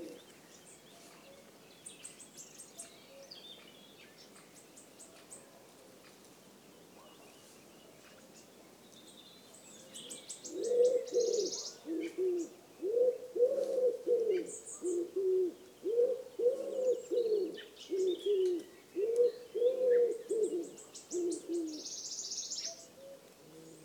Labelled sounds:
Common Wood Pigeon (Columba palumbus)
- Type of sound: song